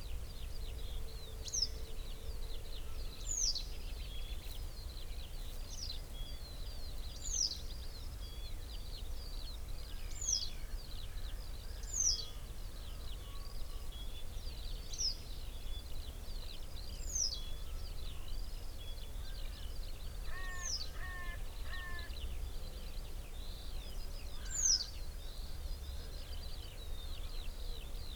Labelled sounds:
Western Yellow Wagtail (Motacilla flava)